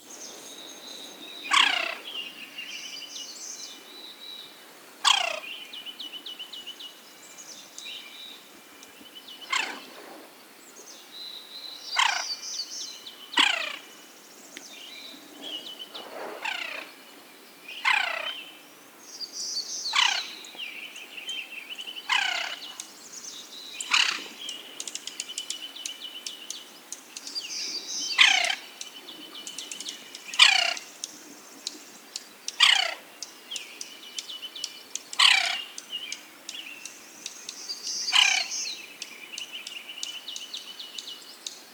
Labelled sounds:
Williamson's Sapsucker (Sphyrapicus thyroideus)
- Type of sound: call, churr call
- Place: Keeney Meadows, Grant County, Oregon, United States
- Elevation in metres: 1700
- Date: 2019-05-16 06:30